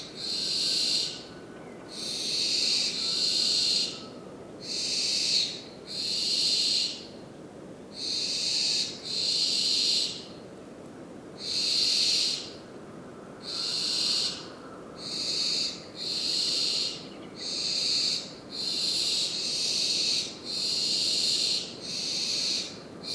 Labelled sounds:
Western Barn Owl (Tyto alba)